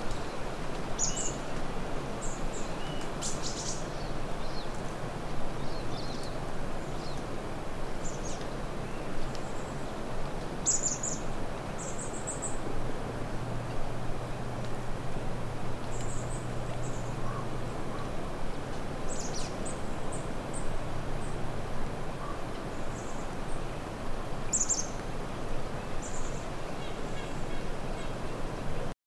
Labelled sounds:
Chestnut-backed Chickadee (Poecile rufescens)
- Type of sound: Recorded on a Marantz PMD661 recorder using a Sennheiser ME66 microphone. playback-used:no